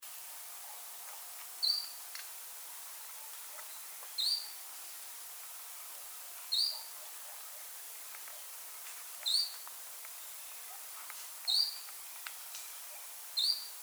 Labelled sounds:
Painted Manakin (Machaeropterus eckelberryi)
- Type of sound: song
- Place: Morro de Calzada, San Martin, Peru
- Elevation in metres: 900
- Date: 2005-07-29 08:00
- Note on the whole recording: Song after playback from an individual (same locality as the birds in XC170141) in low-canopy Melastome growth on low ridge on flank of mountain. Note wing rattle as the bird changed perches at 1:02